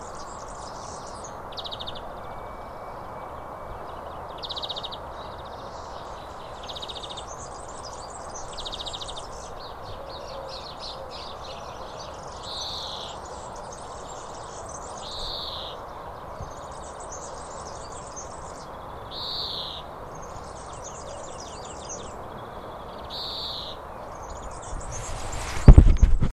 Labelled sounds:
European Greenfinch (Chloris chloris)